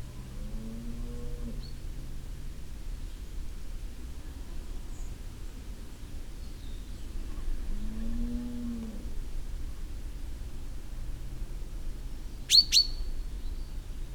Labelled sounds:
Common Chaffinch (Fringilla coelebs)
- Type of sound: call